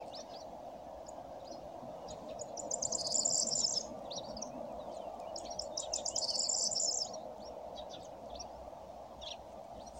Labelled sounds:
Corn Bunting (Emberiza calandra)
- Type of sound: song
- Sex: male
- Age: adult
- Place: Kupina, Općina Oprisavci, Brodsko-posavska županija, Croatia
- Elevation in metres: 80
- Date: 2020-04-07 07:30